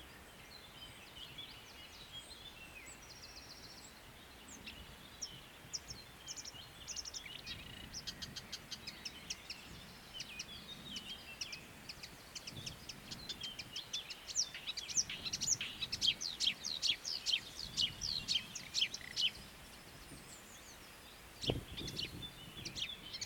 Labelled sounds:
Marsh Warbler (Acrocephalus palustris)
- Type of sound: song